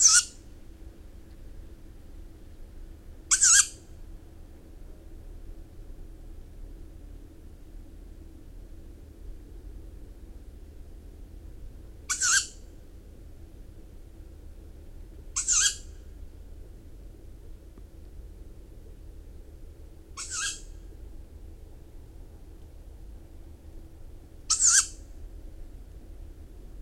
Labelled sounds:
Tawny Owl (Strix aluco)
- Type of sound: begging call